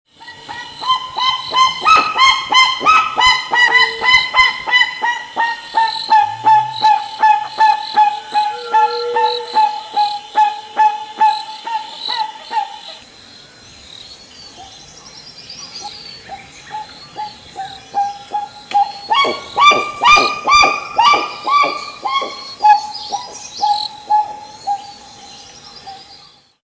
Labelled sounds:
Crested Guan (Penelope purpurascens)
- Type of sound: song
- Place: Santa Rosa National Park, Costa Rica